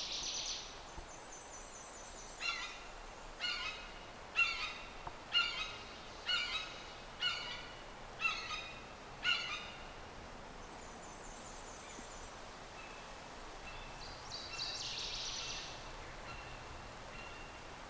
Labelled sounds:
Red-shouldered Hawk (Buteo lineatus)
- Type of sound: call